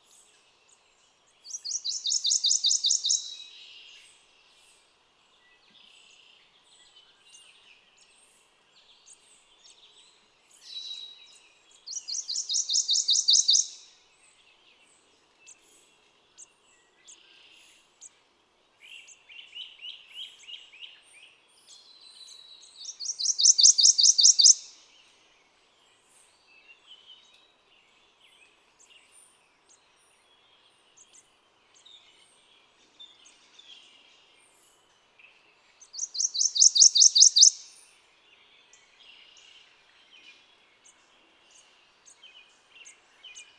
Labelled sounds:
Prothonotary Warbler (Protonotaria citrea)